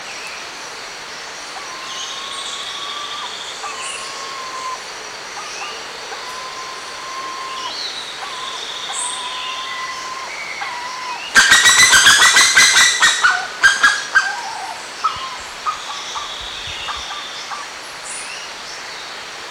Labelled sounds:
Band-tailed Guan (Penelope argyrotis)
- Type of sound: call
- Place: Rancho Grande area, Aragua, Venezuela
- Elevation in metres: 1200
- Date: 1992-11-22
- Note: ID certainty 100%. (Archiv. tape 3 side A track 38 seq. A)